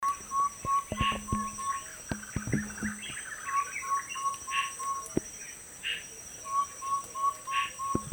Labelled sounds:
White-spotted Flufftail (Sarothrura pulchra)
- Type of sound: call
- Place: Twifo, Central, Ghana
- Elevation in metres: 140
- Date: 2015-11-30 07:00